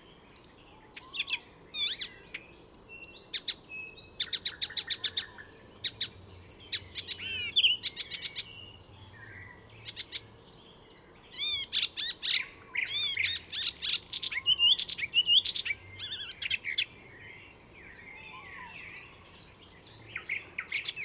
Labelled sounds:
Icterine Warbler (Hippolais icterina)
- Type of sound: song